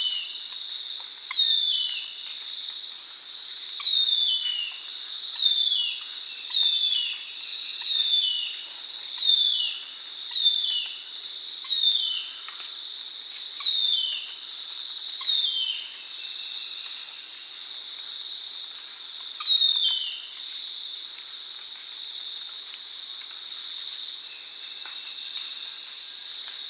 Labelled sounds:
White-browed Hawk (Leucopternis kuhli)
- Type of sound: call